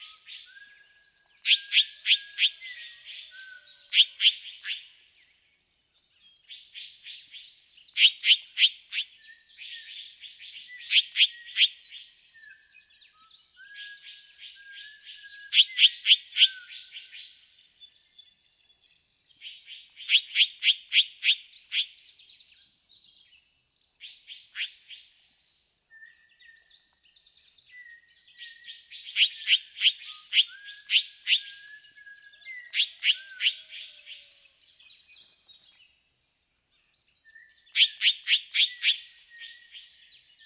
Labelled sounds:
Mexican Jay (Aphelocoma wollweberi)
- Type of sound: call